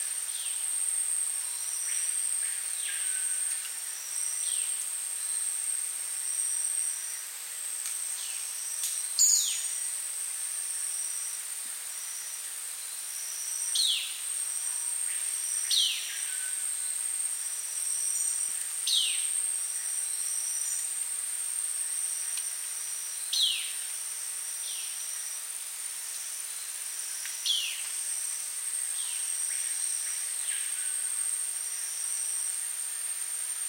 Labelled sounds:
Golden-headed Manakin (Ceratopipra erythrocephala)